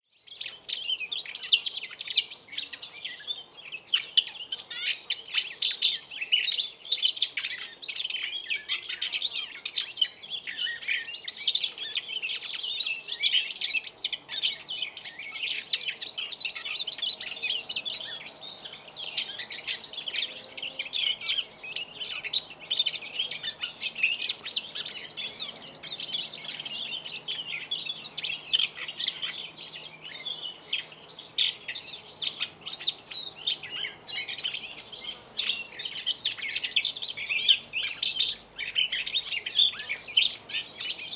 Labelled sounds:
Eurasian Blackcap (Sylvia atricapilla)
- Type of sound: subsong
- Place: Cordes-sur-Ciel, Tarn, Occitanie, France
- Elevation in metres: 260
- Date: 2023-03-26 11:35
- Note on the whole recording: Same bird as XC788430, XC788449 and XC788451 and XC788454. High-pass filtered. fr-2le + pro mini parabolic + pip mic + vxlr pro